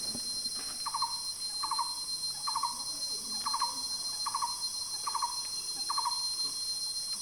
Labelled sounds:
Blue-throated Barbet (Psilopogon asiaticus)
- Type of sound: song
- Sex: male
- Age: adult
- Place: Huai Mae Phriang (near Huai Mae Priang), Kaeng Krachan District, Phetchaburi, Thailand
- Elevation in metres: 190
- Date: 2023-12-09 13:18